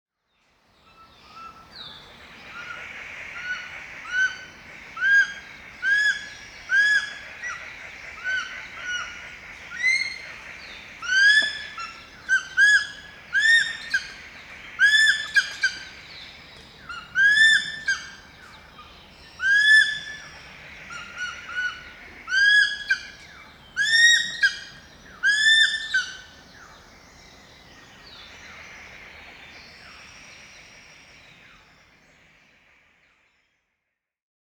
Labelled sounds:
Changeable Hawk-Eagle (Nisaetus cirrhatus)
- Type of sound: call
- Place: Bardiya National Park, Bardiya, Lumbini Province, Nepal
- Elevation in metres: 170
- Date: 2023-02-25 17:00